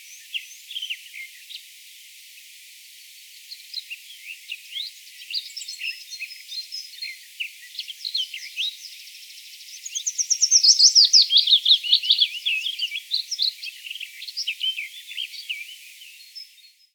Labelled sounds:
Willow Warbler (Phylloscopus trochilus)
- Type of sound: song